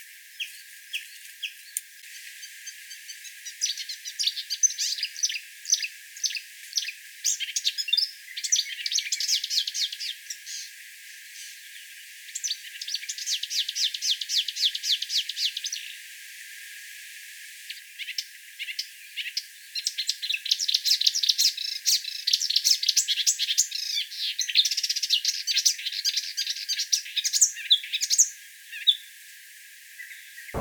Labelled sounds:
Marsh Warbler (Acrocephalus palustris)